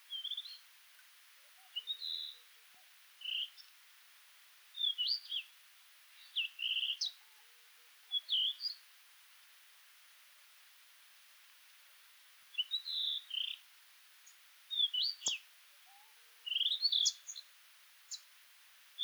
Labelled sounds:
Rufous-tailed Scrub Robin (Cercotrichas galactotes)
- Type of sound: song